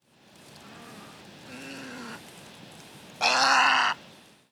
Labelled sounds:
Little Egret (Egretta garzetta)
- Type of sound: flight call
- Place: Lisle-sur-Tarn, Tarn, Occitanie, France
- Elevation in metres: 130
- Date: 2020-07-02 16:10